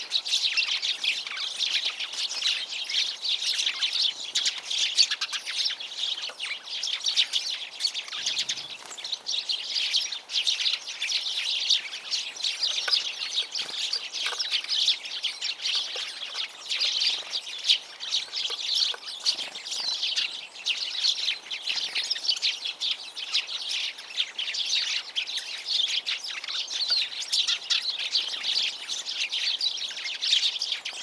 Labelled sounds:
Eurasian Tree Sparrow (Passer montanus)
- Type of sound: call